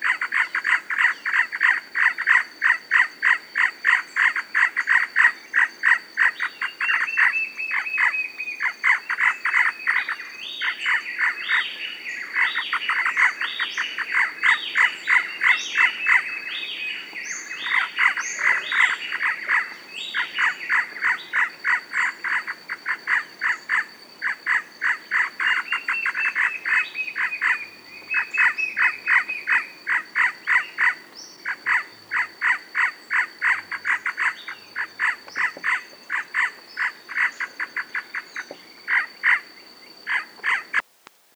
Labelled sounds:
Great Antshrike (Taraba major)
- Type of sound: call